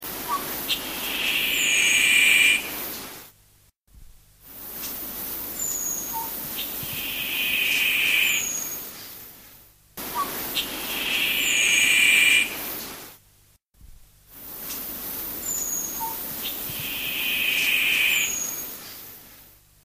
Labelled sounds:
Black-fronted Bushshrike (Chlorophoneus nigrifrons)
- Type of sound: song
- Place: Ndundulu, Udzungwa Mts, Iringa Region, Tanzania
- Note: Song type1, with two birds but one is difficult to hear, but she seems to trigger the other bird to sing